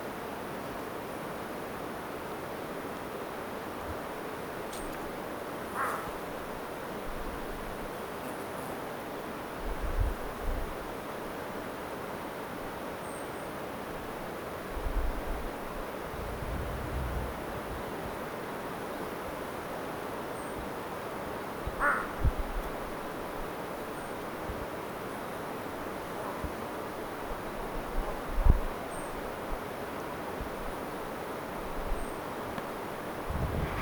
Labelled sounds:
Large-billed Crow (Corvus macrorhynchos)
- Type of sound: call